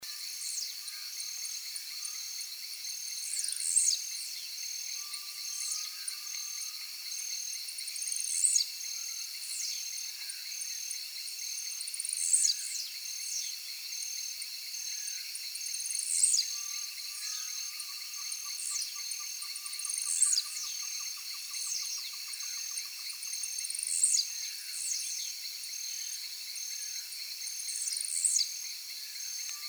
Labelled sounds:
Blue-black Grassquit (Volatinia jacarina)
- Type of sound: call, song
- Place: Noaya, Madre de Dios, Peru
- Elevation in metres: 280
- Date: 2005-11-20 16:00
- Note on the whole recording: Natural song from a male about 7m up in tree in second growth beside road